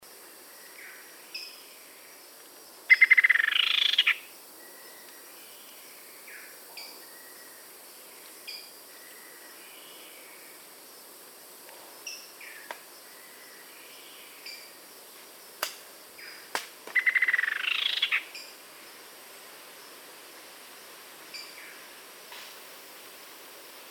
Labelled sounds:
Rusty-winged Antwren (Herpsilochmus frater)
- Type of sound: song
- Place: Estação Ecológica de Murici, Alagoas, Brazil
- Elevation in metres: 110
- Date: 2004-03-19 11:29
- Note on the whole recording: humid forest - in canopy. The taxonomic status and name of this population is uncertain. See discussion on XC123267